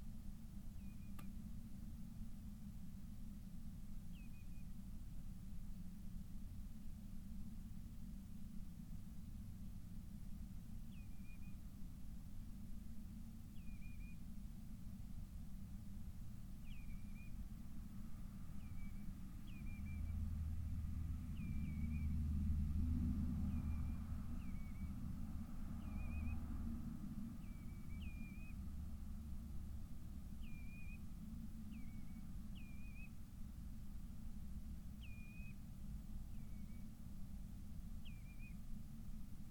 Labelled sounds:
Common Redshank (Tringa totanus)
- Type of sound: nocturnal flight call